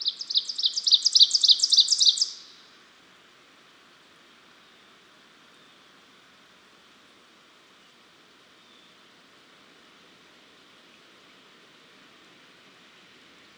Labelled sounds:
Ovenbird (Seiurus aurocapilla)
- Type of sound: song